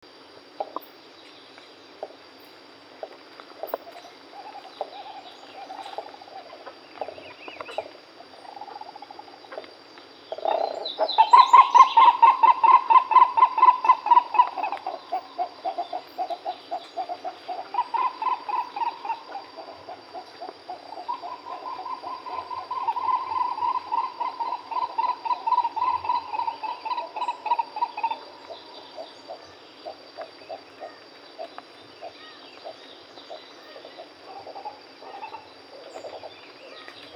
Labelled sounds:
Green Ibis (Mesembrinibis cayennensis)
- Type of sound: call, song
- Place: Caconde, São Paulo, Brazil
- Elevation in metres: 900
- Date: 2020-02-06 06:00
- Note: FCF 2803